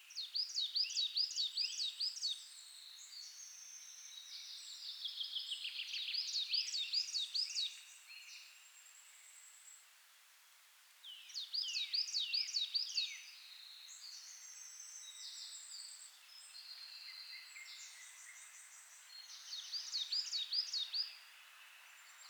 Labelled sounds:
Coal Tit (Periparus ater)
- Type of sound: song